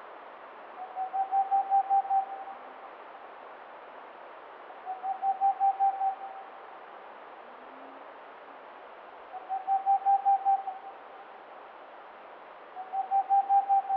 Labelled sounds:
Boreal Owl (Aegolius funereus)
- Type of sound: song